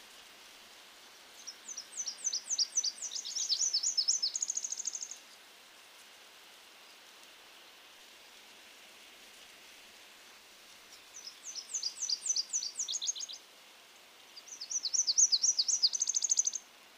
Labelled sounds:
Nashville Warbler (Leiothlypis ruficapilla)
- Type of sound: song